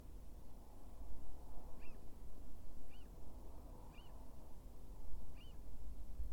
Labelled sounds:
Common Gull (Larus canus)
- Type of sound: call, flight call, nocturnal flight call
- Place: Flamborough, East Riding of Yorkshire, England, United Kingdom
- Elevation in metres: 50
- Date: 2022-03-27 21:10